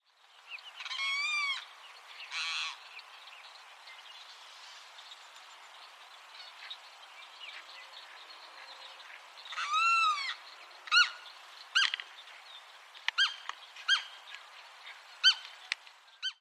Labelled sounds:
Limpkin (Aramus guarauna)
- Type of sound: song
- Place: Loxahatchee NWR, Palm Beach County, Florida, United States
- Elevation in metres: 10
- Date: 2016-04-26 17:11
- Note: Limpkin pair sitting in cypress swamp along boardwalk